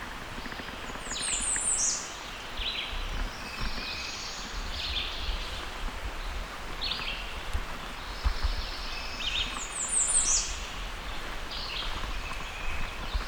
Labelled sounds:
American Redstart (Setophaga ruticilla)
- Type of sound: song
- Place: Shawnee State Forest, Scioto County, Ohio, United States
- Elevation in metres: 180
- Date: 2018-05-05 08:20